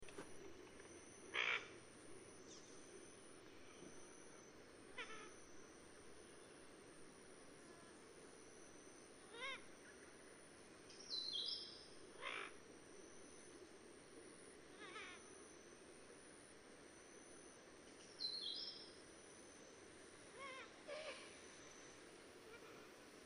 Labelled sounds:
Masked Shining Parrot (Prosopeia personata)
- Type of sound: call
- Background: Kikau (Foulehaio procerior)
- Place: Pipeline track, Colo y Suva, Viti Levu, Fiji
- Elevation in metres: 200
- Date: 2012-06-23 15:38
- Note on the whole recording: Quiet calls and babbling of a perched bird, turning to loud calls as it flies off. Recording equipment: Telinga pro 7 stereo dat mic, sound devices 702